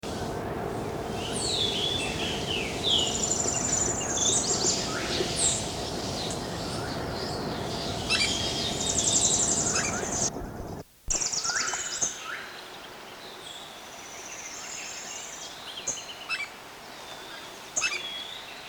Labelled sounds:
Sooty-crowned Flycatcher (Myiarchus phaeocephalus)
- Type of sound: call
- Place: Ecuador near Sozoranga, Loja, Ecuador
- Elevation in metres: 1000
- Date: 1991-02-05